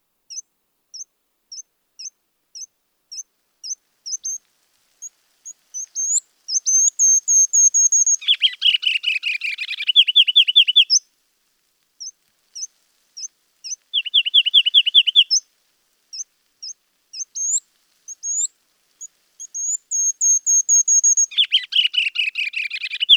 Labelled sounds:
Ruby-crowned Kinglet (Corthylio calendula)